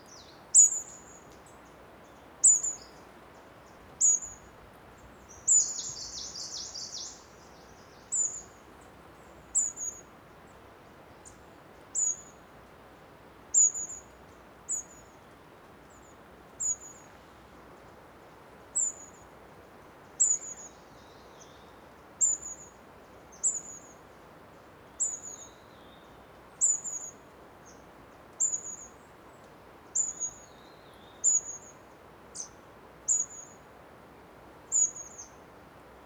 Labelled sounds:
Black-browed Bushtit (Aegithalos bonvaloti)
- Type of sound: call